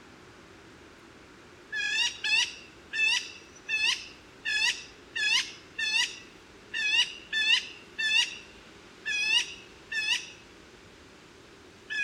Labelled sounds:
Black-billed Magpie (Pica hudsonia)